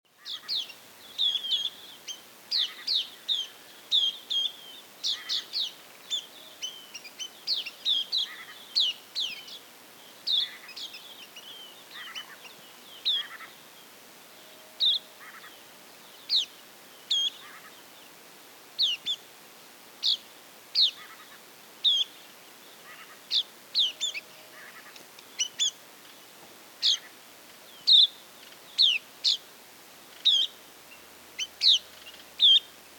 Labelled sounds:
Cape White-eye (Zosterops virens)
- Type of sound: call, flight call
- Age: adult
- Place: H40, Mbona Private Nature Reserve, Karkloof, uMgungundlovu District Municipality, KwaZulu-Natal, South Africa
- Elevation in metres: 1400
- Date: 1991-10-19 06:30
- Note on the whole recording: Bird calling from small tree at edge of indigenous mistbelt forest. Original analogue recording digitized. Minimal high pass filtering applied; normalized to -6dB